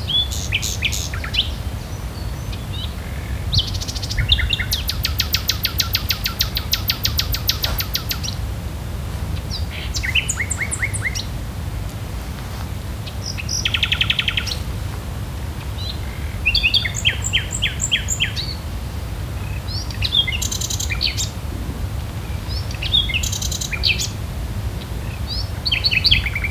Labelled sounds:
Common Nightingale (Luscinia megarhynchos)
- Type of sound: song